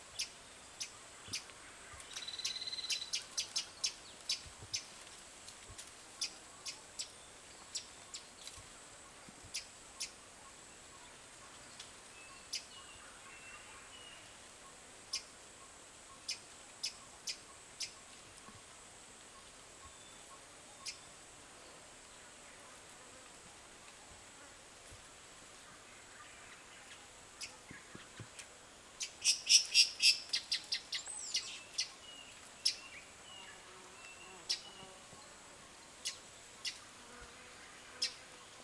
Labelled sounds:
Red-vented Malimbe (Malimbus scutatus)
- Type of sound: call, song
- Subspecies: scutatus
- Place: Mont Béro, Guinea
- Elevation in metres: 1000
- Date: 2022-03-11 11:00
- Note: Pair building a nest